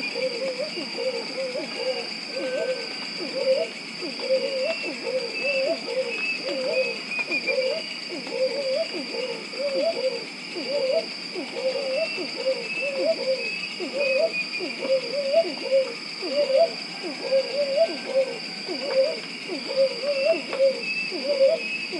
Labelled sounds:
Brown Hawk-Owl (Ninox scutulata)
- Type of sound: call